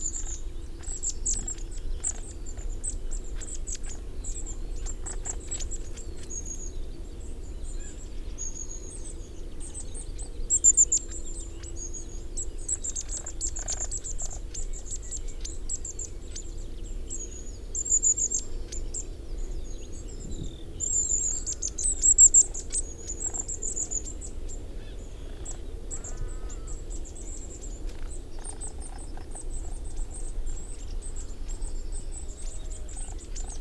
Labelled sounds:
Long-tailed Tit (Aegithalos caudatus)
- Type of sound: call